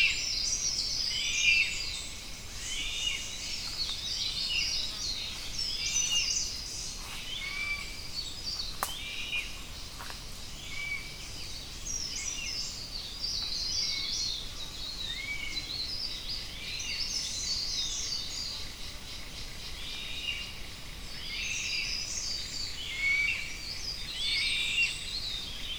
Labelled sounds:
Black Eagle (Ictinaetus malaiensis)
- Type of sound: call